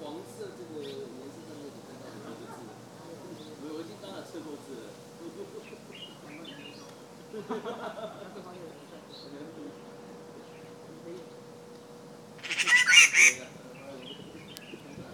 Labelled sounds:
Grey Treepie (Dendrocitta formosae)
- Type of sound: song